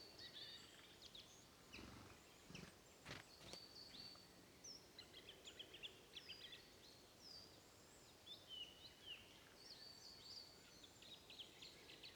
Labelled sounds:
Common Chaffinch (Fringilla coelebs)
- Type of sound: call